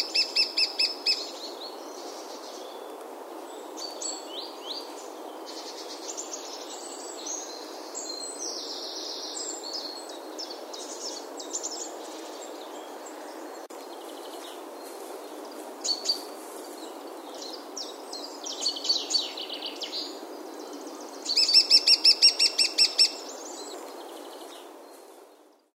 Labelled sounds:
Lesser Spotted Woodpecker (Dryobates minor)
- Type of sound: call